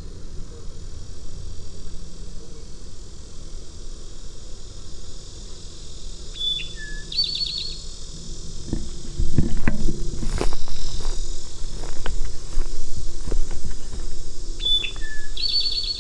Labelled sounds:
Eastern Towhee (Pipilo erythrophthalmus)
- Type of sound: song